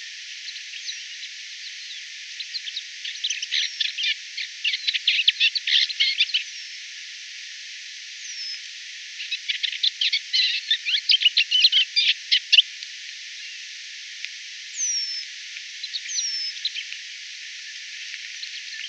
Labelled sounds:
Moustached Warbler (Acrocephalus melanopogon)
- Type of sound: song